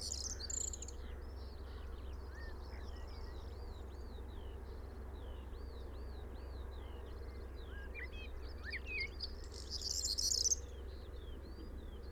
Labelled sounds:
Corn Bunting (Emberiza calandra)
- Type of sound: song